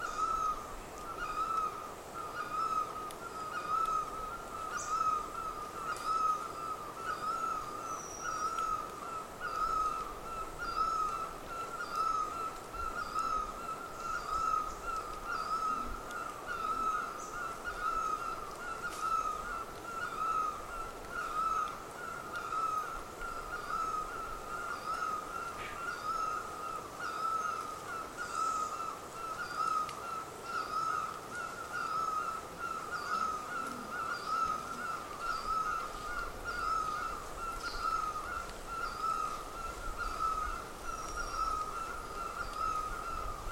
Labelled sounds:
Great Barbet (Psilopogon virens)
- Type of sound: call
- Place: Pahompok National Park, Fang, Chiang Mai, Thailand
- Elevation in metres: 900
- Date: 2013-11-25 12:00